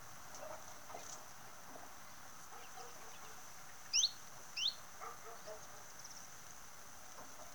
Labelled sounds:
Common Chiffchaff (Phylloscopus collybita)
- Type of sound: call
- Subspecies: collybita
- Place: Coddstown, Wexford, County Wexford, Ireland
- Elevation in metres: 0
- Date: 2023-12-15 16:00